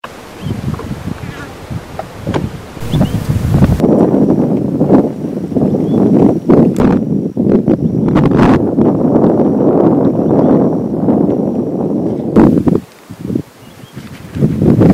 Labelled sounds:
Little Curlew (Numenius minutus)
- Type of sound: call
- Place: Lakefield National Park, QLD, Australia
- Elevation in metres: 20
- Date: 2014-11-12 10:00